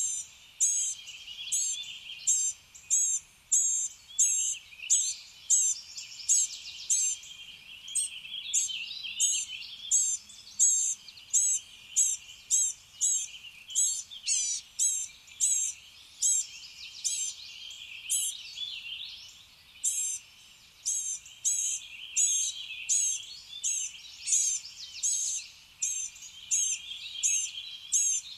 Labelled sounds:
Blue-grey Gnatcatcher (Polioptila caerulea)
- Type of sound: song